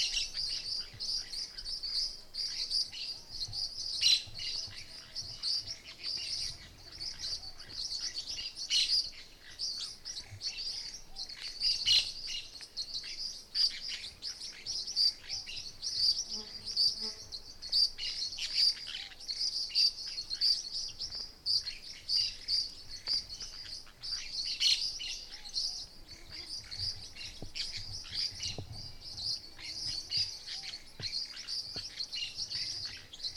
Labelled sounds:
Dusky-billed Parrotlet (Forpus modestus)